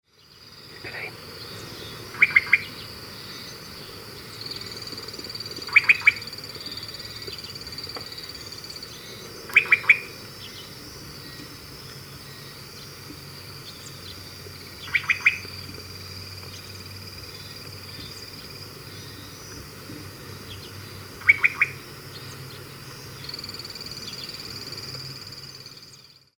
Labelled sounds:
Whiskered Wren (Pheugopedius mystacalis)
- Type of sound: call
- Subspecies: mystacalis
- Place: El Oro: Reserva Buenaventura 9 km WNW Piñas, Ecuador
- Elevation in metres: 900
- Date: 1996-12-27 17:40